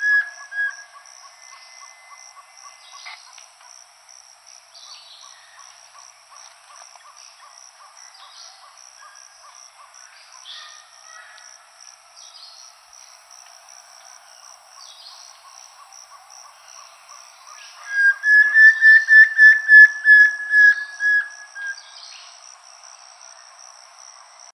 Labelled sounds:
Streak-chested Antpitta (Hylopezus perspicillatus)
- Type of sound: song